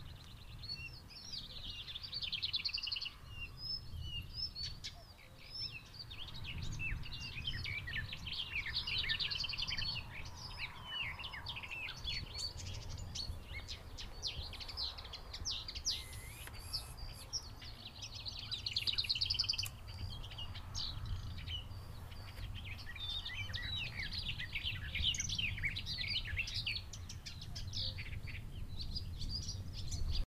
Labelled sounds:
Blyth's Reed Warbler (Acrocephalus dumetorum)
- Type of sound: song